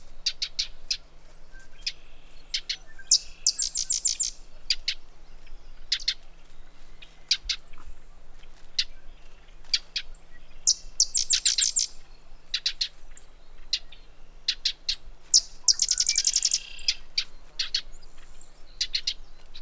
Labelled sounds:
Sedge Wren (Cistothorus stellaris)